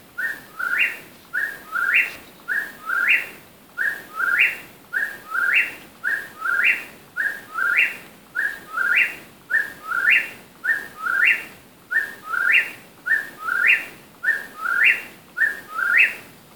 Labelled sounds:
Eastern Whip-poor-will (Antrostomus vociferus)
- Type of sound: song
- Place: Willsboro, Essex, New York, United States
- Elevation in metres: 40
- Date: 2013-06-26 03:14